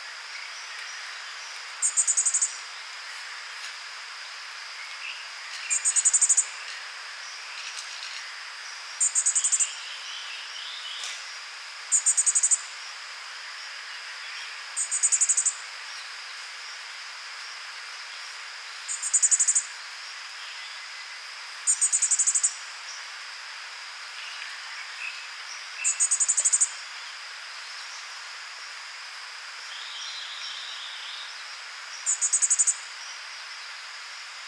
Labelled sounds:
Chestnut-bellied Tit (Sittiparus castaneoventris)
- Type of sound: call